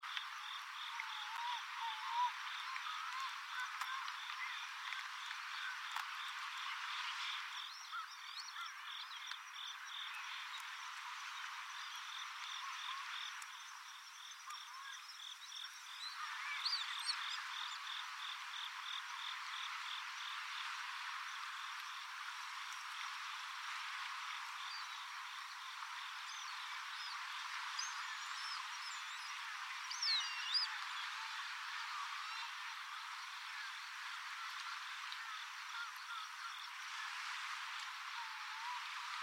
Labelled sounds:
Swinhoe's Storm Petrel (Hydrobates monorhis)
- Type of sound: call, song
- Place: Qingdao, Shandong, China
- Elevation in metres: 3
- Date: 2018-09-23 05:00
- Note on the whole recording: HiPass>1000 Hz